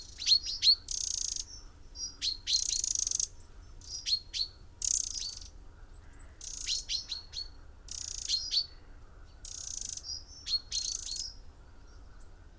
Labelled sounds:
Common Chaffinch (Fringilla coelebs)